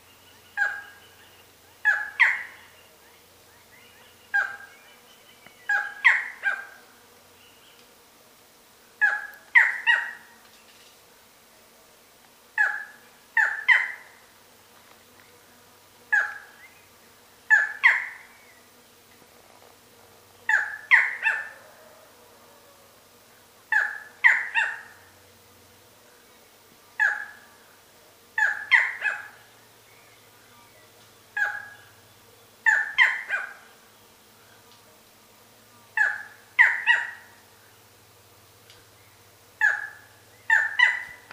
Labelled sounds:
Barred Forest Falcon (Micrastur ruficollis)
- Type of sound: call
- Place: Gurupi, Tocantins, Brazil
- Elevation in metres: 320
- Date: 2016-08-18 07:00